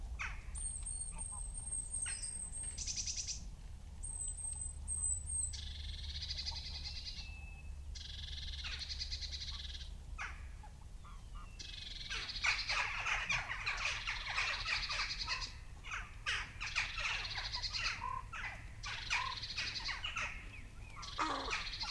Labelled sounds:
Western Jackdaw (Coloeus monedula)
- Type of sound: call
- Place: Trögden, Uppsala län, Sweden
- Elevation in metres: 10
- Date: 2022-03-15 00:00
- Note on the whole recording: SNR 56dB(ISO/ITU) Obs på Artportalen